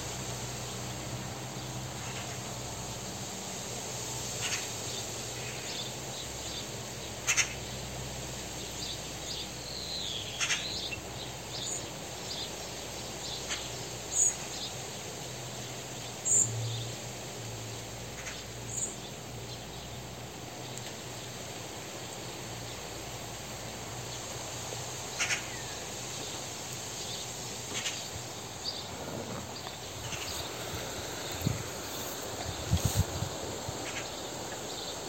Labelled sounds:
Eurasian Magpie (Pica pica)
- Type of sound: call